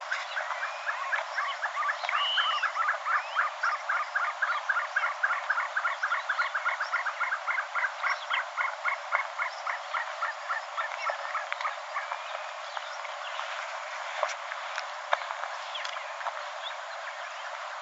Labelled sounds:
Russet-throated Puffbird (Hypnelus ruficollis)
- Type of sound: duet, song
- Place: Bachaquero, Venezuela
- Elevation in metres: 0
- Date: 2011-03-14 11:30